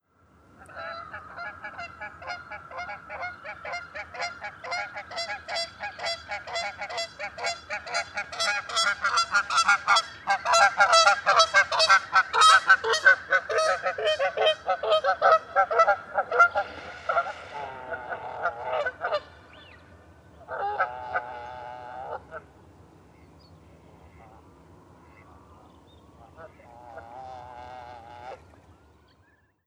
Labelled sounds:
Canada Goose (Branta canadensis)
- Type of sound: call
- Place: Ratuträsket, Robertsfors Ö, Robertsfors Municipality, Västerbotten County, Sweden
- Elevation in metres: 20
- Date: 2022-04-24 23:00